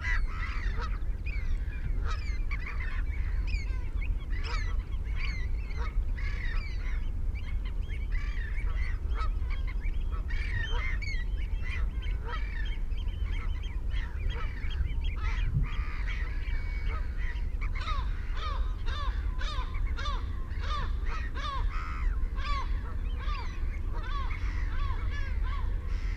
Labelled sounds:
Black-headed Gull (Chroicocephalus ridibundus)